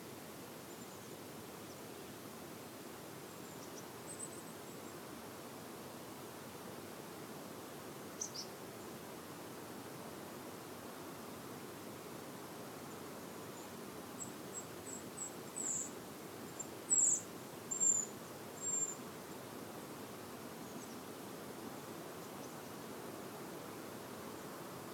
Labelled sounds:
European Crested Tit (Lophophanes cristatus)
- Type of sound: call
- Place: Siebentischwald, Augsburg, Bavarian Swabia, Bavaria -rewe.tassi 1, Germany
- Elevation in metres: 500
- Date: 2017-03-12 12:00
- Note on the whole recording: in mixed forest -sound was trapped ...habi:TASSI1Bto-bus .... Lophophanes cristatus: calls of adult e.g. at 0:44+1:11+2:16 >> compare with XC59813